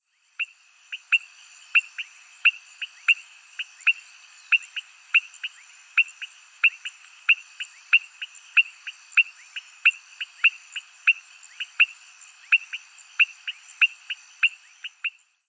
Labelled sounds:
Garman's thin-toed frog (Leptodactylus validus)
- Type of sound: advertisement call
- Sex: male
- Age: adult
- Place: Golden Grove, Tobago, Trinidad & Tobago
- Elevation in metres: 10
- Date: 2019-01-03 19:56